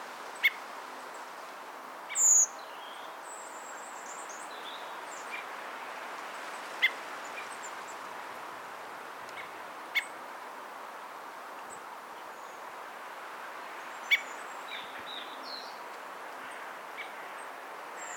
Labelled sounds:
Redwing (Turdus iliacus)
- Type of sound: call